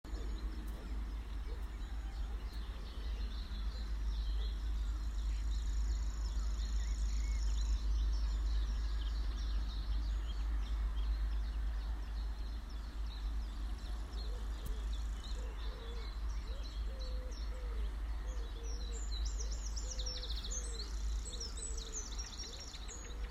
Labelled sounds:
Common Grasshopper Warbler (Locustella naevia)
- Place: Arrondissement de Tournai-Mouscron (near Celles), Hainaut, Wallonia, Belgium
- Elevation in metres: 10
- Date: 2022-05-25 06:30
- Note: I am not sure if this is a common grasshopper warbler. Could somebody confirm or correct please? Thx !